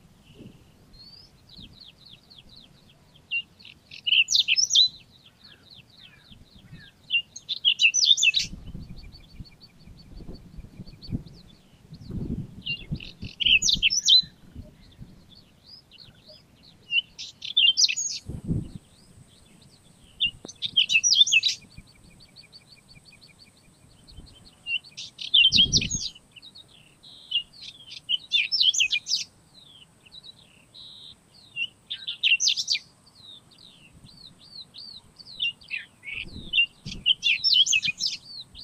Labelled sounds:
Whinchat (Saxicola rubetra)
- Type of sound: song